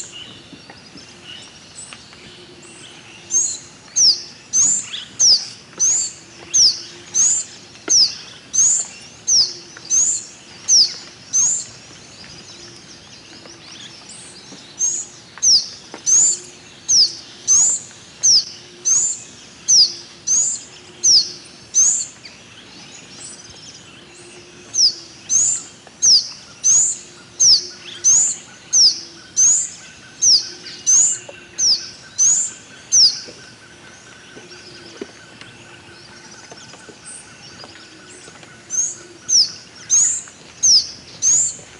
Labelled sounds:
Black-capped Hemispingus (Kleinothraupis atropileus)
- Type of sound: dawn song